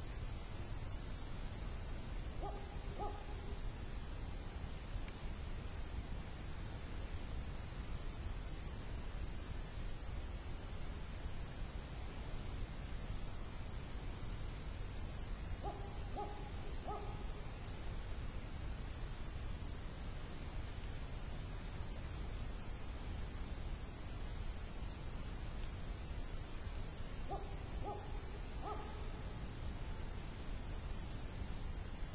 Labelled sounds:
Ural Owl (Strix uralensis)
- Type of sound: alarm call